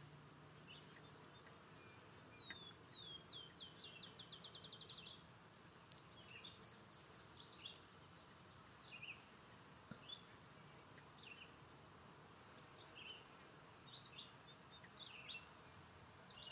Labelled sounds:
Grasshopper Sparrow (Ammodramus savannarum)